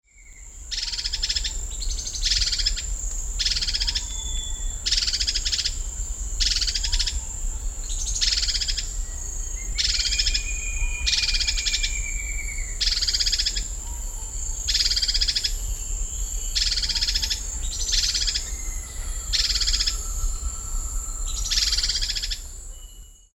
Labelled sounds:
White-flanked Antwren (Myrmotherula axillaris)
- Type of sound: call
- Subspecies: albigula
- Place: Esmeraldas: Playa de Oro, village and vicinity, Río Santiago, Ecuador
- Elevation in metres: 130
- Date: 1997-06-10